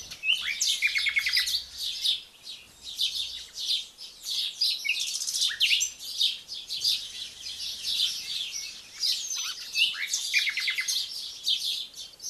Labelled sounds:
House Sparrow (Passer domesticus)